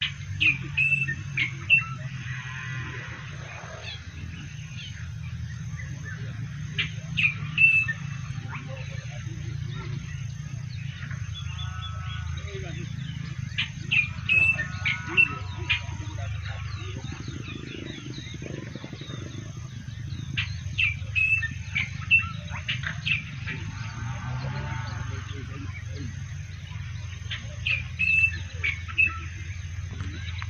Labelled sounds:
Greater Blue-eared Starling (Lamprotornis chalybaeus)
- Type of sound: song
- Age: adult
- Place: Mandegee farm, oloitoktok, Kenya
- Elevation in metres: 1500
- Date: 2020-11-10 17:48
- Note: bird on power line,sound amplified